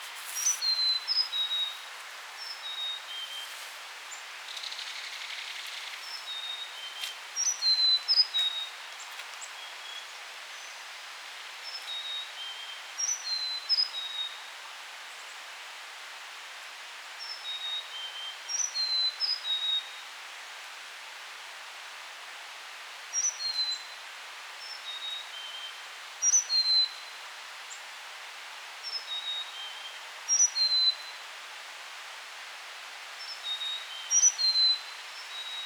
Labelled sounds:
Black-capped Chickadee (Poecile atricapillus)
- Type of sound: aberrant, dawn song
- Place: Fort Collins, Larimer County, Colorado, United States
- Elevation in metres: 1500
- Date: 2021-01-17 07:20